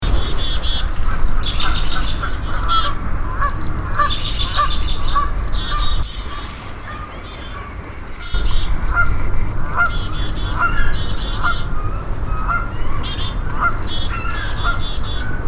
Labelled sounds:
Black-capped Chickadee (Poecile atricapillus)